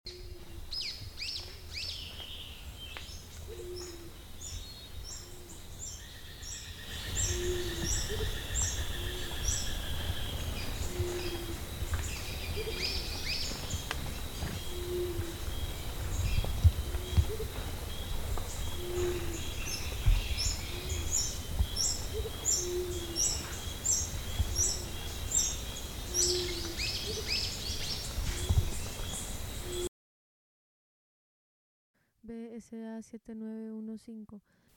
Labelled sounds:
Golden-crowned Flycatcher (Myiodynastes chrysocephalus)
- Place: Vereda El Laurel, Hacienda Termópilas, Colombia
- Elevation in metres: 2250
- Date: 2002-02-24